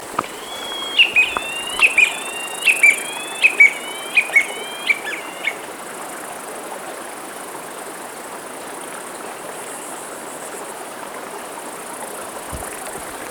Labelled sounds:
Strong-billed Woodcreeper (Xiphocolaptes promeropirhynchus)
- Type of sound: song
- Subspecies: lineatocephalus
- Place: Pillahuata Tunnel area, Peru
- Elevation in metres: 2700
- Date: 2014-10-27 6:44